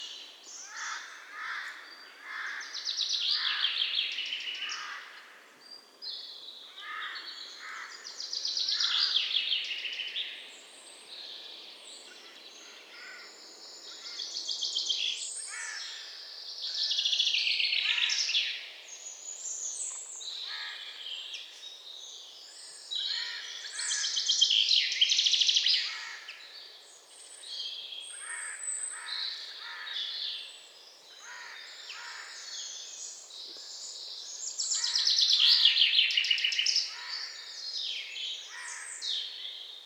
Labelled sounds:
Eurasian Jay (Garrulus glandarius)
- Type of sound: call
- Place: Grande-Rivière Château, Jura, Bourgogne-Franche-Comté, France
- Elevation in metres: 1200
- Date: 2021-04-02 07:30